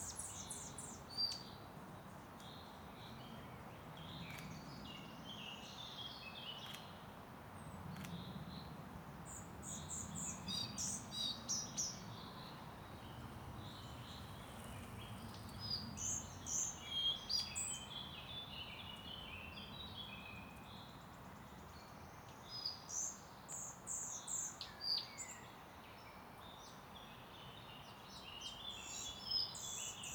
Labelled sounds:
Collared Flycatcher (Ficedula albicollis)
- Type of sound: song